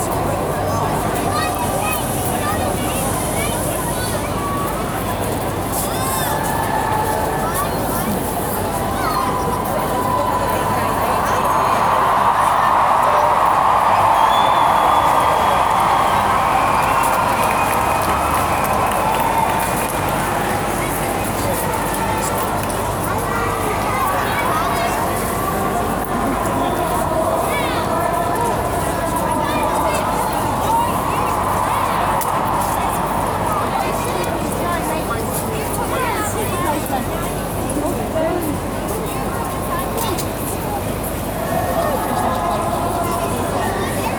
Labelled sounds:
Silver Gull (Chroicocephalus novaehollandiae)
- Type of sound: call